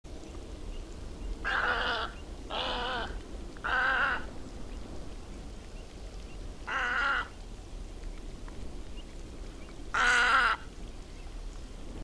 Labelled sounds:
Little Egret (Egretta garzetta)
- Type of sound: call
- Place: salinas de bonanza, sanlúcar de barrameda, cádiz, andalucía, Spain
- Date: 2016-06-18